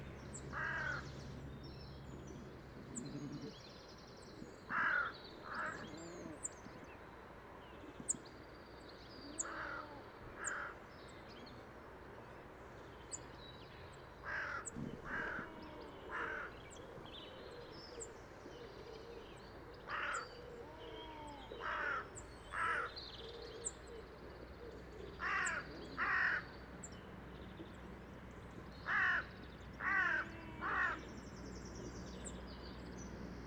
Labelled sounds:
Cirl Bunting (Emberiza cirlus)
- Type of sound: call
- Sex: male
- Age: adult
- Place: RSPB Labrador Bay (near Shaldon), Devon, England, United Kingdom
- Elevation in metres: 130
- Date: 2023-03-18 15:00